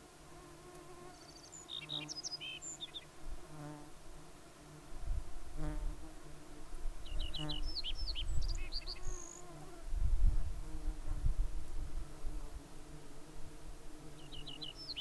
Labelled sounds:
Little Bunting (Emberiza pusilla)
- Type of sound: song